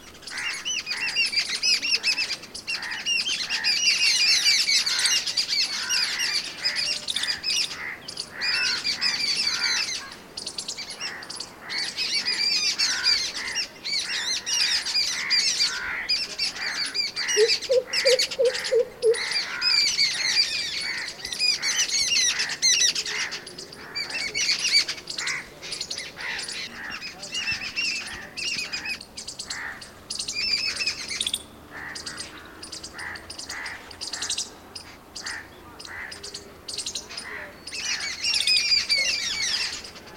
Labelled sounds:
Jungle Babbler (Argya striata)
- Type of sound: call
- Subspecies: sindiana
- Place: Rann Riders, India
- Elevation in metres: 30
- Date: 2012-02-25 09:30
- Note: Small flock near horse stables at resort, in palms along canal. Five-striped Palm Squirrel in background